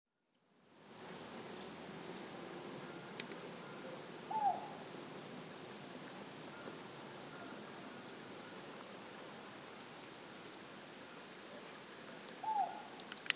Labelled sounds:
Collared Scops Owl (Otus lettia)
- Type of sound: song
- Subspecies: lettia
- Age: adult
- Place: Phadamchen, East Sikkim, Sikkim, India
- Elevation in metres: 2100
- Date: 2021-03-22 18:50